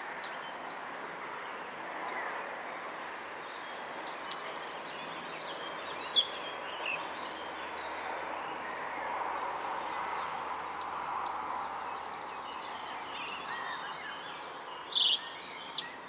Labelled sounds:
Collared Flycatcher (Ficedula albicollis)
- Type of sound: song